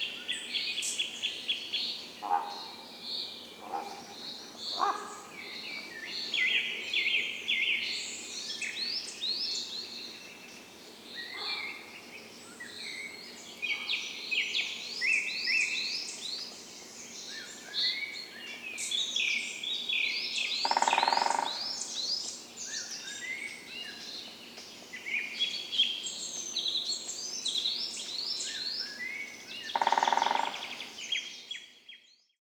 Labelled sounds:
Great Spotted Woodpecker (Dendrocopos major)
- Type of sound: drumming